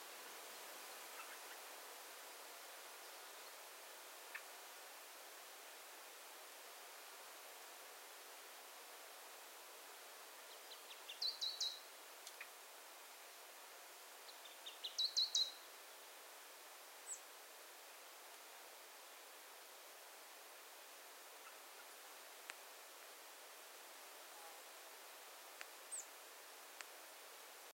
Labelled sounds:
Yemen Thrush (Turdus menachensis)
- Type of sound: call